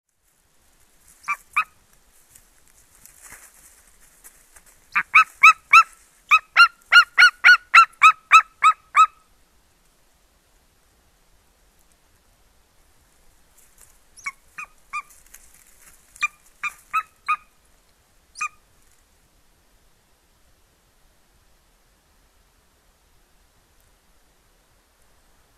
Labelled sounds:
Golden Eagle (Aquila chrysaetos)
- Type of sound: call
- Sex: male
- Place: Soomaa National Park, Pärnu County, Estonia
- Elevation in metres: 20
- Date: 2018-03-07 11:10
- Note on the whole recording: Male alone on nest. Especially near the end the female is probably calling in the background. Recorded from webcam Golden eagle (Klinšu ērglis), Soomaa National Park, Estonia